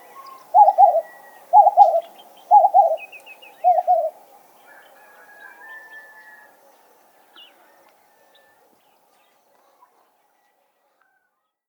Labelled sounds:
Vinaceous Dove (Streptopelia vinacea)
- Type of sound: song